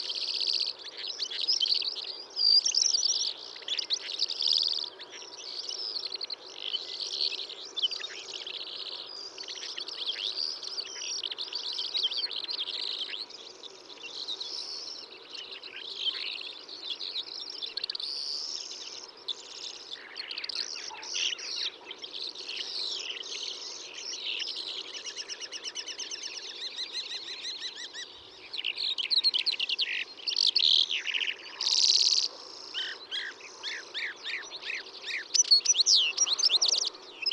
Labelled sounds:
Calandra Lark (Melanocorypha calandra)